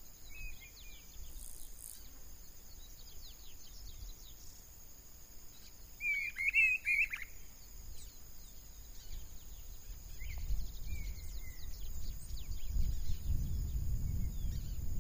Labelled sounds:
Streamer-tailed Tyrant (Gubernetes yetapa)